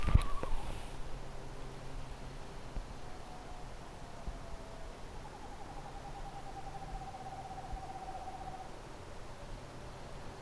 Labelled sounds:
Eastern Screech Owl (Megascops asio)
- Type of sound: song
- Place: Sharon, Norfolk County, Massachusetts, United States
- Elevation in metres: 90
- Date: 2019-01-06 05:30
- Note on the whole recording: This bird is the same as XC449106, however, you can hear two birds in this recording. Also, you can hear tremolos, whinnies, and a kind of constant whistle from the louder bird in this recording